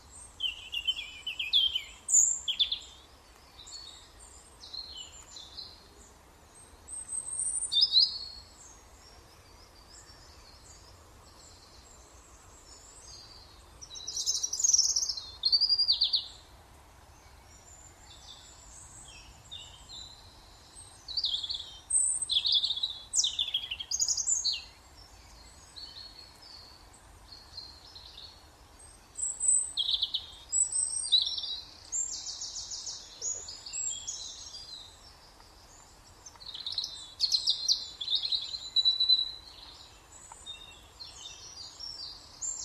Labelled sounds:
European Robin (Erithacus rubecula)
- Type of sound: song